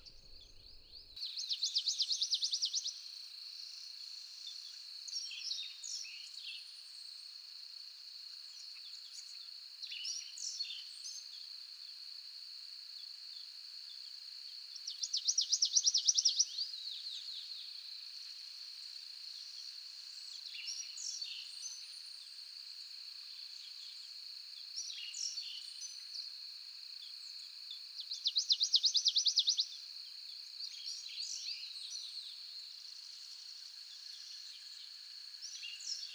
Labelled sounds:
Hooded Yellowthroat (Geothlypis nelsoni)
- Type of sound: song
- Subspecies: nelsoni
- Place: Аројо Секо, Xico, Veracruz, Mexico
- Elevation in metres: 1400
- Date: 2023-07-12 06:46